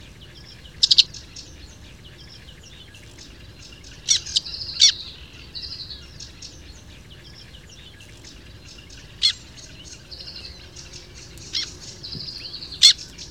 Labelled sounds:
Sedge Warbler (Acrocephalus schoenobaenus)
- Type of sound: call
- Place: Lexmond, Vijfheerenlanden, Utrecht, Netherlands
- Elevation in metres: 0
- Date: 2021-06-13 8:40
- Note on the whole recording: Normally I hear the call of the Black Tern in the song but here it is used as a call